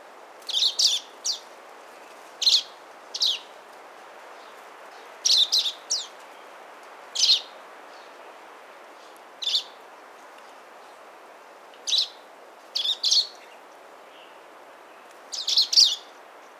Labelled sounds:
Mauritius Grey White-eye (Zosterops mauritianus)
- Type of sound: call